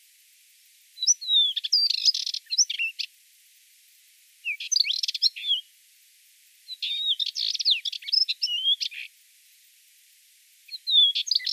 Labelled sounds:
Spectacled Warbler (Curruca conspicillata)
- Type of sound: song
- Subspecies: conspicillata
- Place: Campos de Hernán Perea, Sierra de Segura, Jaén, Spain
- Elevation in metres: 1500
- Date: 2017-04-09 11:00